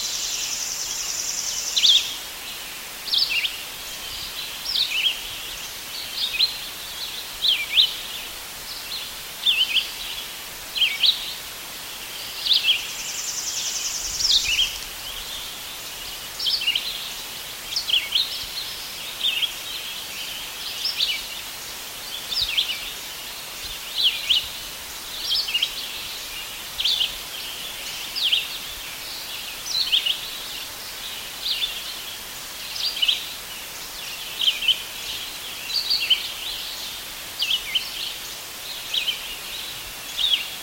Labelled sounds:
Red-eyed Vireo (Vireo olivaceus)
- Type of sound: song